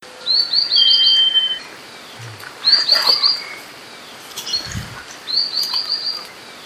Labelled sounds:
White-lored Tyrannulet (Ornithion inerme)
- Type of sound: song
- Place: Araguaína, State of Tocantins Campus UFT, Brazil
- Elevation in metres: 260
- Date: 2019-07-18 6:22